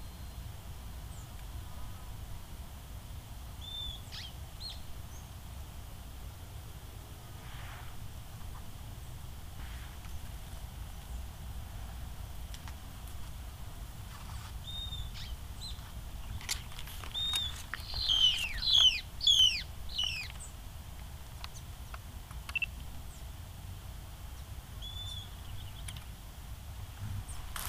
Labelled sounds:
Plain-crested Elaenia (Elaenia cristata)
- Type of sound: song